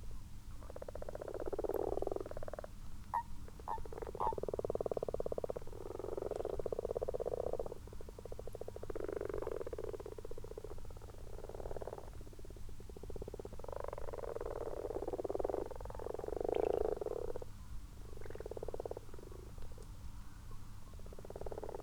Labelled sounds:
Common Frog (Rana temporaria)
- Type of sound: advertisement call